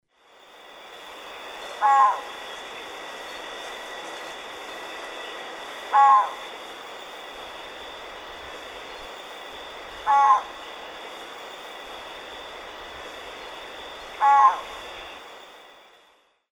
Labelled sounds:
Broad-billed Motmot (Electron platyrhynchum)
- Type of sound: song
- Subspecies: platyrhynchum
- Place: Pichincha: Mindo area, Ecuador
- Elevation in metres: 1500